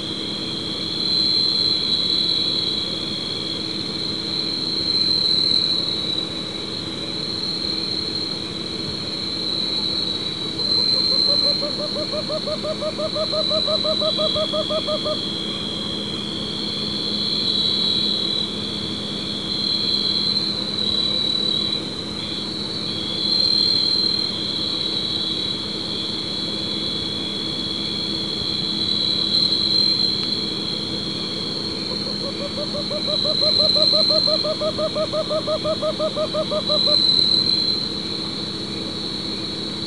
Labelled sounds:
Cinnamon Screech Owl (Megascops petersoni)
- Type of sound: song